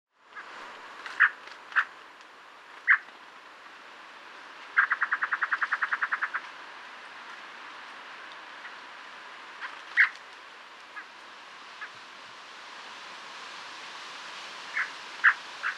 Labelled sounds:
Northern Slaty Antshrike (Thamnophilus punctatus)
- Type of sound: call
- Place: Zanderij, Airport area, Suriname
- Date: 2014-03-14